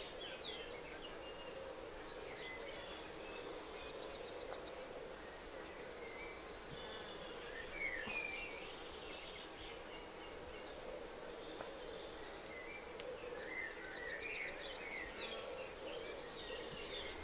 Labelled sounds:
Yellowhammer (Emberiza citrinella)
- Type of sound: song